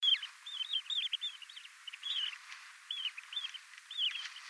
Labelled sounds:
Rufous-chested Plover (Charadrius modestus)
- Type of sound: call
- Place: Laguna Blanca, Región de Magallanes y de la Antártica Chilena, Región de Magallanes y de la Antártica Chilena, Chile
- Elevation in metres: 300
- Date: 2015-04-14 08:00